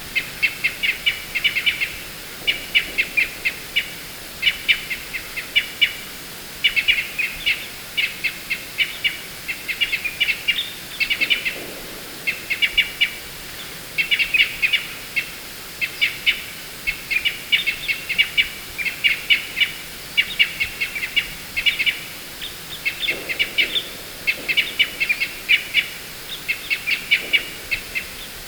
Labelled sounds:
Red Crossbill (Loxia curvirostra)